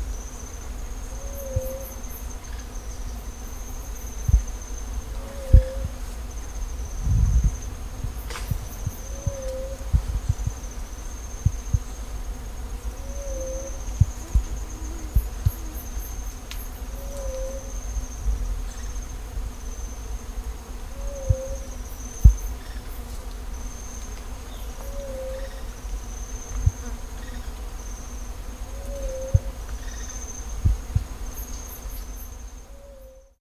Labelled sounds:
Violaceous Quail-Dove (Geotrygon violacea)
- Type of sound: song